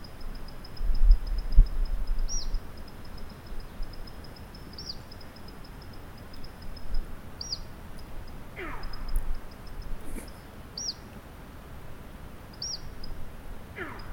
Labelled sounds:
Scarlet-tufted Sunbird (Nectarinia johnstoni)
- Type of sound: call